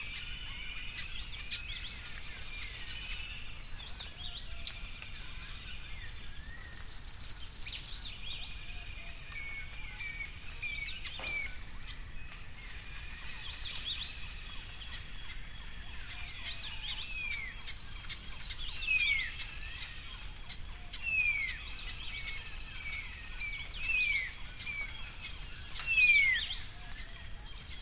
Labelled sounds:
Tooth-billed Wren (Odontorchilus cinereus)
- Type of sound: song
- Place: Rio Cristalino Jungle Lodge, Mato Grosso, Brazil
- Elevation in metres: 200
- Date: 2005-07-21 09:00
- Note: ID certainty 100%. (Archiv. tape 372 side A track 22 seq. A)